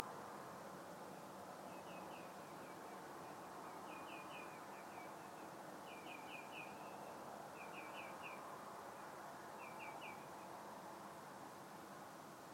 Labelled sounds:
Common Greenshank (Tringa nebularia)
- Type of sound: flight call, nocturnal flight call
- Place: Résidence Bichat (near Châlons-en-Champagne), Marne, Grand Est, France
- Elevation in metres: 90
- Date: 2023-09-14 05:30